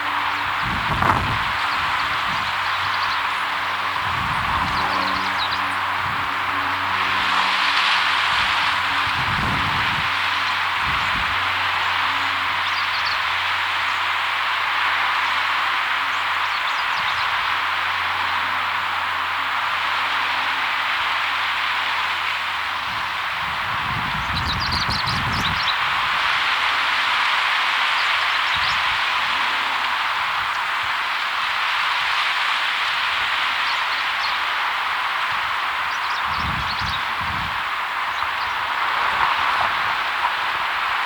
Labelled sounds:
Greenish Warbler (Phylloscopus trochiloides)